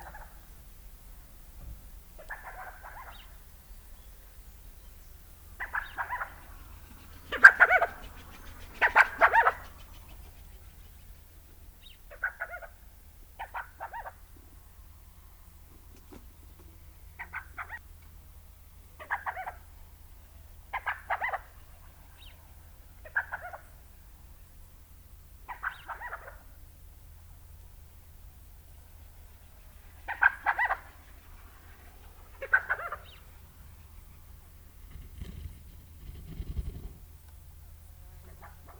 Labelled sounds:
Crowned Sandgrouse (Pterocles coronatus)
- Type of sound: flight call